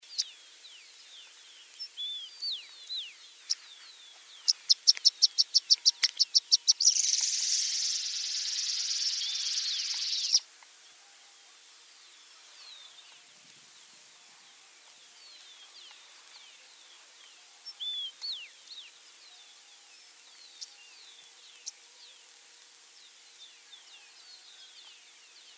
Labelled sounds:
Peruvian Pipit (Anthus peruvianus)
- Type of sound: call, song
- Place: Lomas de Granado, E Huaral, Lima dept., Peru
- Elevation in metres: 260
- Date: 2004-08-08 10:00
- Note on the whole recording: Natural songs from a bird performing skylarking song flights from a bird on a hill with boulders (on which it would perch between song flights, and give the 'chit' call) in 'lomas vegetation'. The introductory notes of the song at 1:35 are cut off. This song and the call afterwards are probably from a different individual than the previous songs